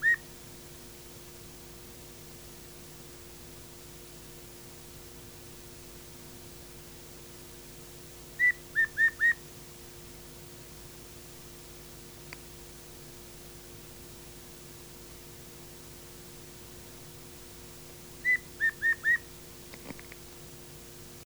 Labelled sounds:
Bay Antpitta (Grallaria capitalis)
- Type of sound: song